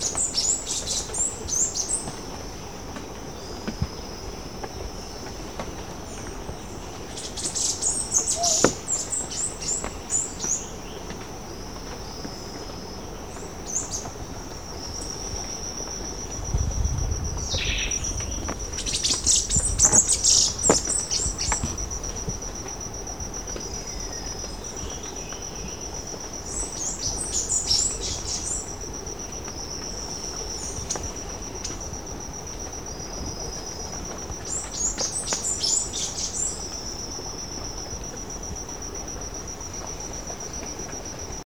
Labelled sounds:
Dusky-faced Tanager (Mitrospingus cassinii)
- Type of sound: song